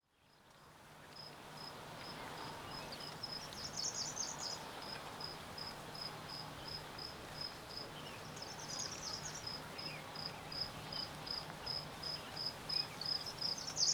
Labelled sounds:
Grey-breasted Prinia (Prinia hodgsonii)
- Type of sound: song
- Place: Fuxian Lake, Yuxi, Yunnan, China
- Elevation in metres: 1700
- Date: 2023-07-11 14:31